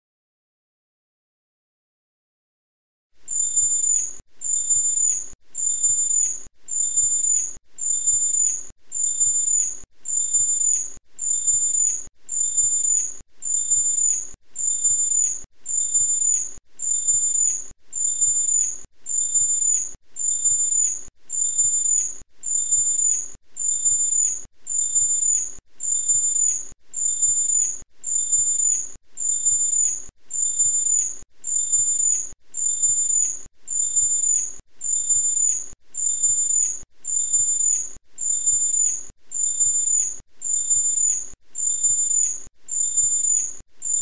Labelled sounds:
Hazel Grouse (Tetrastes bonasia)
- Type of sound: call
- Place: Stará Ves, Bruntál District, Moravian-Silesian Region, Czech Republic
- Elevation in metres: 800
- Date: 2006-08-12 20:30